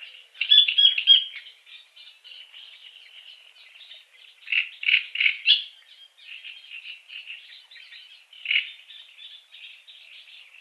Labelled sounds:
Great Reed Warbler (Acrocephalus arundinaceus)